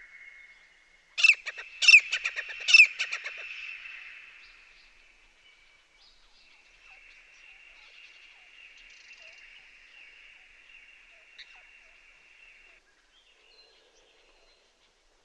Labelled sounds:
Grey Francolin (Ortygornis pondicerianus)
- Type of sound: song